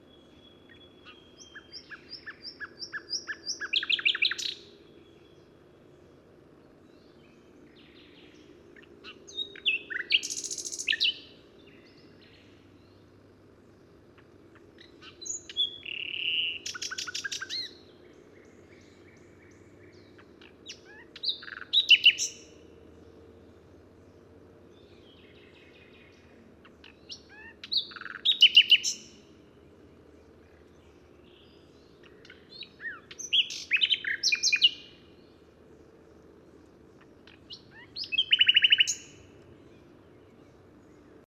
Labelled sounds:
Common Nightingale (Luscinia megarhynchos)
- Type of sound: song